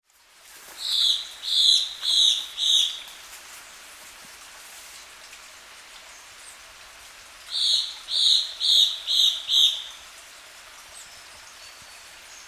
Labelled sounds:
Black-billed Scythebill (Campylorhamphus falcularius)
- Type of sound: song
- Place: Treze Tílias, Treze Tílias, Santa Catarina, Brazil
- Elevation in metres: 1000
- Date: 2015-07-23 08:30